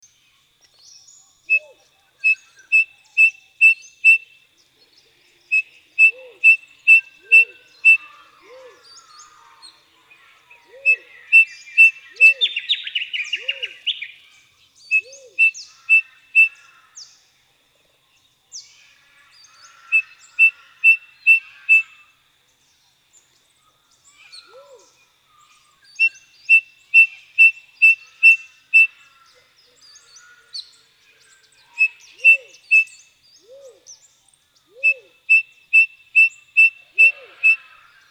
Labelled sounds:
Eastern Yellow Robin (Eopsaltria australis)
- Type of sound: call
- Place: Lake Broadwater Conservation Area--Wilga campground, Queensland, Australia
- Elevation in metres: 360
- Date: 2016-01-06 07:30
- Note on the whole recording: calls from one of a pair of birds perched at mid-height in tall, somewhat open eucalypt woodland